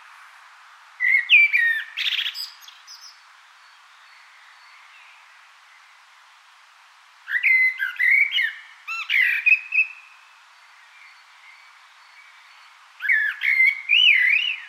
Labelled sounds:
Common Blackbird (Turdus merula)
- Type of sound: song